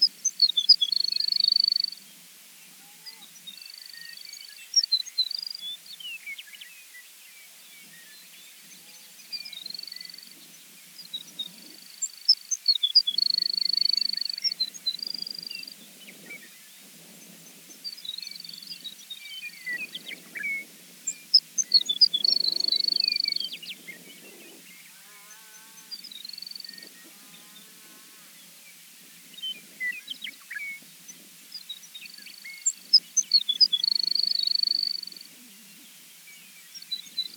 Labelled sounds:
Baird's Sparrow (Centronyx bairdii)
- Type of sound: song